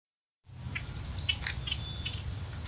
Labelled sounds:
Ticking Doradito (Pseudocolopteryx citreola)
- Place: Santa Fe, La Capital, Santa Fe, Argentina
- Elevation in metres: 10
- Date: 2019-10-06 08:00